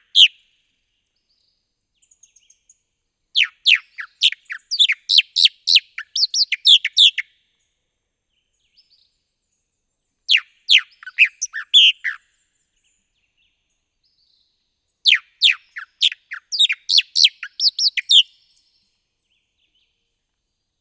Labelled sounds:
Bahama Mockingbird (Mimus gundlachii)
- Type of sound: song